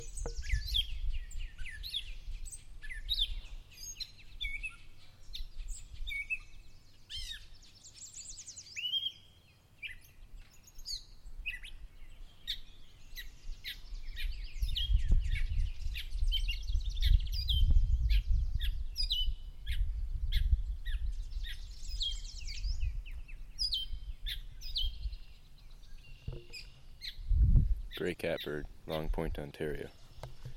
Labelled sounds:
Grey Catbird (Dumetella carolinensis)
- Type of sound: song
- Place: Norfolk County (near Port Rowan), Norfolk County, Ontario, Canada
- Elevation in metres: 170
- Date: 2015-05-16